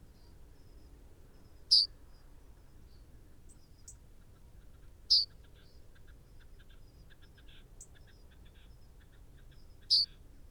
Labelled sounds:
Yellowhammer (Emberiza citrinella)
- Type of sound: call